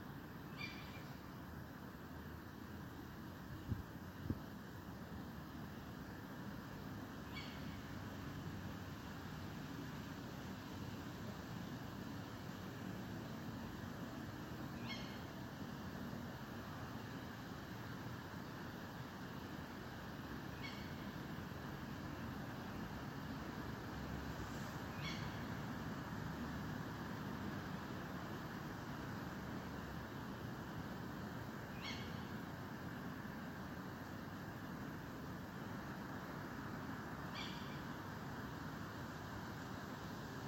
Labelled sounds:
Tawny Owl (Strix aluco)
- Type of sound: call